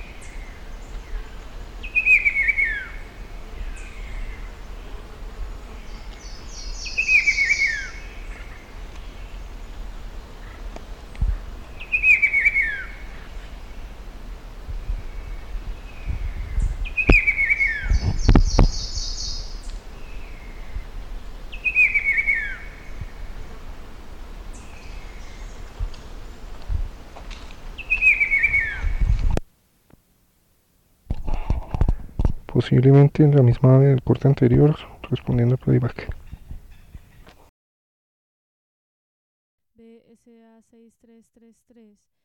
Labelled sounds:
Black-billed Peppershrike (Cyclarhis nigrirostris)